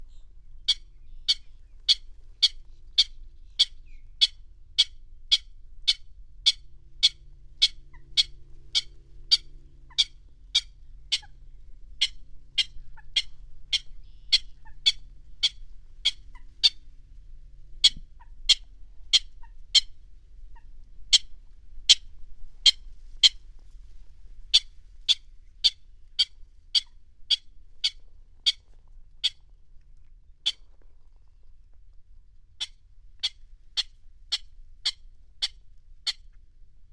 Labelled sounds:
King Rail (Rallus elegans)
- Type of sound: song
- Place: Anahuac National Wildlife Refuge, Texas, United States
- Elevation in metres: 1
- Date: 2008-03-24 18:30